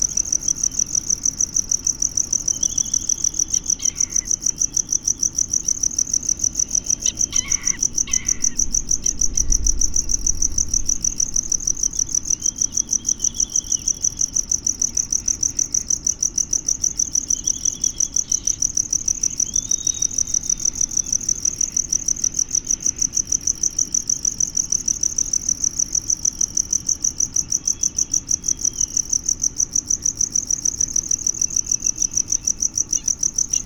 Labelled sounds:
Indian House Cricket (Gryllodes sigillatus)